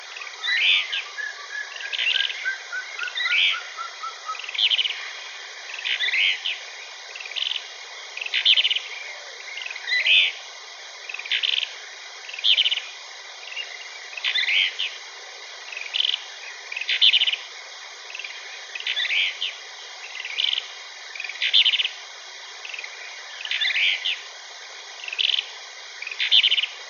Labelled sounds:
Plain-crested Elaenia (Elaenia cristata)
- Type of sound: call
- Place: nascente ribeirão Monte Santo, Rio Sono, Tocantins, Brazil
- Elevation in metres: 300
- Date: 2016-08-27 06:00